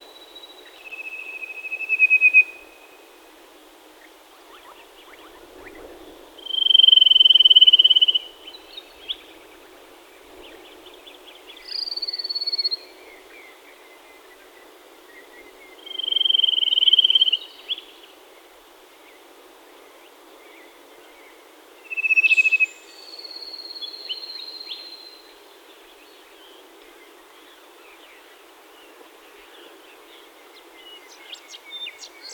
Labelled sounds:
Rufous Songlark (Cincloramphus mathewsi)
- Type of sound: call, flight call, song
- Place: Bowra Station, near Cunnamulla, Queensland, Australia
- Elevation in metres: 200
- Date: 2016-09-03 09:30
- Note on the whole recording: Curious trilling calls from several birds. A single display flight call starts at 0:30 and is followed by more trilling calls